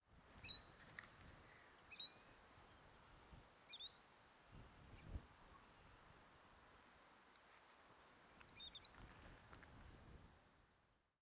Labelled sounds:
Green Sandpiper (Tringa ochropus)
- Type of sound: flight call
- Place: Cabanas de Tavira (near Tavira), Tavira, Faro, Portugal
- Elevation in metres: 0
- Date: 2020-01-13 17:11